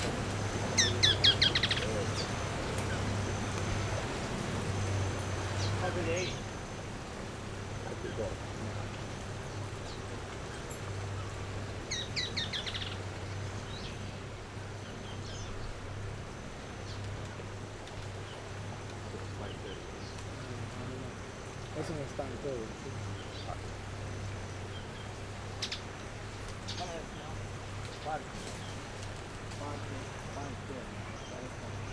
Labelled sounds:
Parker's Spinetail (Cranioleuca vulpecula)
- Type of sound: call, song
- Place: Provincia de Maynas, islas del amazonas, Loreto, Peru
- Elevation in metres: 80
- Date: 2018-05-15 07:00
- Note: Se observó al ave en una isla muy joven del río Amazonas, a 10 mins de la ciudad de Iquitos. Se observó al ave alimentándose de insectos al nivel del suelo